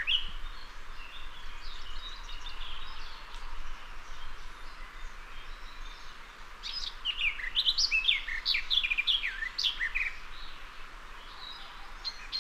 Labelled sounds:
Garden Warbler (Sylvia borin)
- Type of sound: song